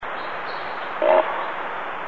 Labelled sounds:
Cocoi Heron (Ardea cocoi)
- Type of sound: flight call
- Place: Tariquia, El Cajón, Tarija, Bolivia
- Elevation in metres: 700
- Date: 2004-08-22 9:10